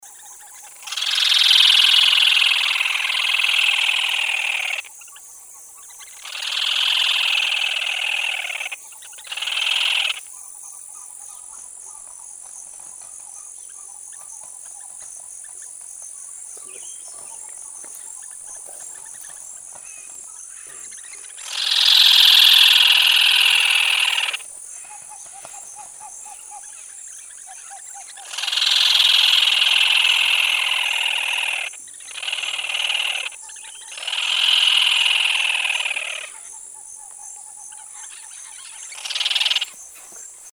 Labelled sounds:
White-throated Crake (Laterallus albigularis)
- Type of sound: song
- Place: RNA El Paujil (entrance road), Colombia
- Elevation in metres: 240
- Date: 2014-02-28